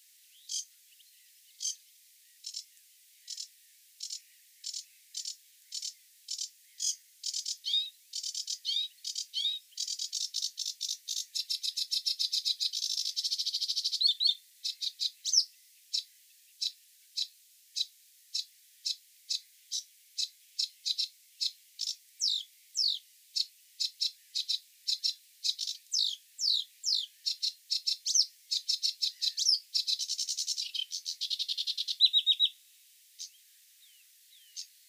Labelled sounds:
Marsh Warbler (Acrocephalus palustris)
- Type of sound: song